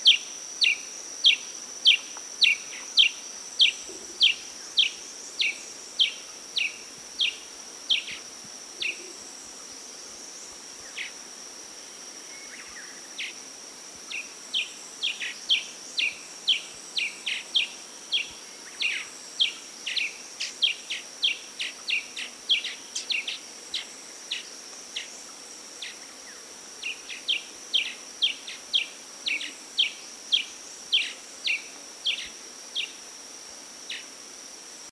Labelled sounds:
White-lined Tanager (Tachyphonus rufus)
- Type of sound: song